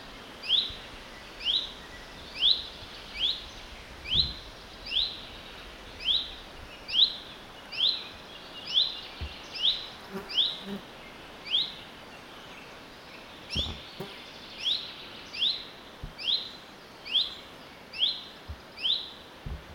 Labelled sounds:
Common Chaffinch (Fringilla coelebs)